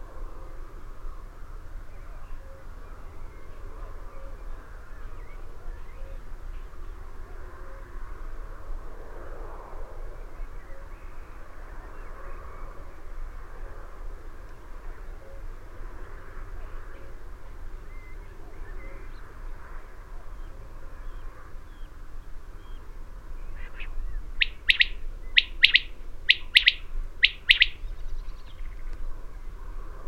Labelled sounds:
Common Quail (Coturnix coturnix)
- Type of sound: call